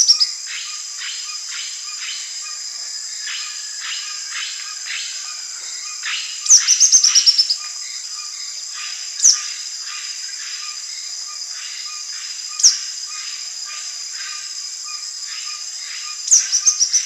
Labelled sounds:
White-eyed Stipplethroat (Epinecrophylla leucophthalma)